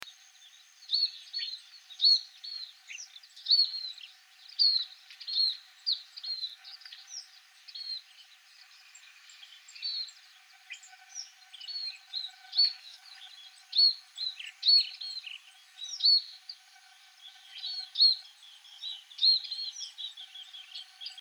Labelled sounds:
Scaly-breasted Munia (Lonchura punctulata)
- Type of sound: call, song
- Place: Verna IDC, South Goa, Goa, India
- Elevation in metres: 80
- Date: 2020-10-19 08:40